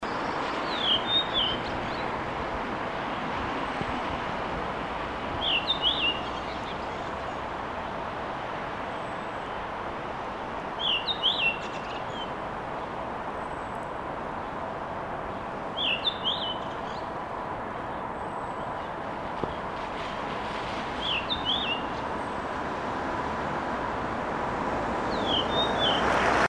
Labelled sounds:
Redwing (Turdus iliacus)
- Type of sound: song
- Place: Helsinki, Helsinki, Uusimaa, Finland
- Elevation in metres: 20
- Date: 2014-05-05 07:15